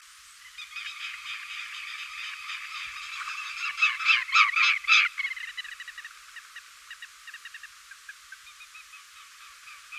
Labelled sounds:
Andean Lapwing (Vanellus resplendens)